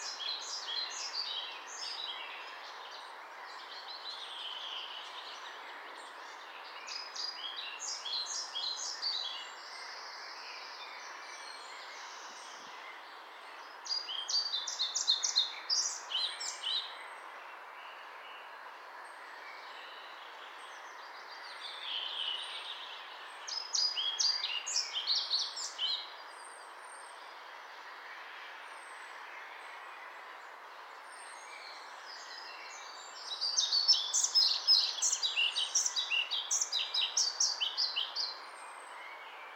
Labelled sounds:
European Pied Flycatcher (Ficedula hypoleuca)
- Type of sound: song